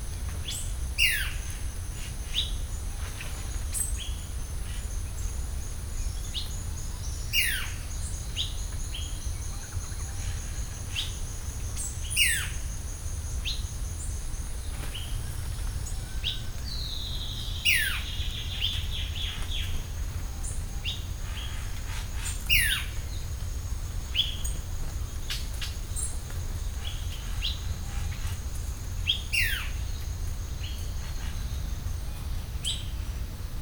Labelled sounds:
Cocoa Woodcreeper (Xiphorhynchus susurrans)
- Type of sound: song